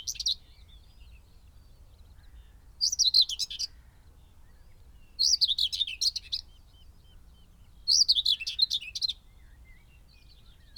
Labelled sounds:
Common Whitethroat (Curruca communis)
- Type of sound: song